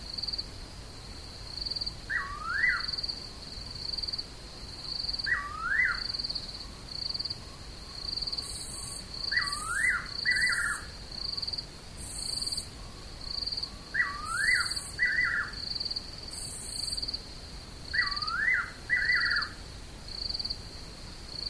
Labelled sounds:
Fiery-necked Nightjar (Caprimulgus pectoralis)
- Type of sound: call